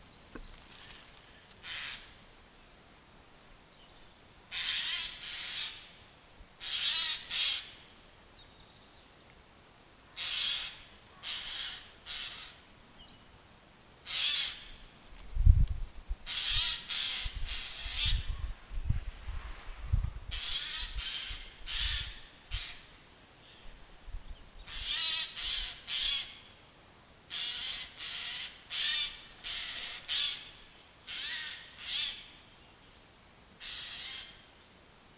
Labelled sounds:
Eurasian Jay (Garrulus glandarius)
- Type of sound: call
- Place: Léguevin, Haute-Garonne, Occitanie, France
- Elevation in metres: 200
- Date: 2020-11-02 12:10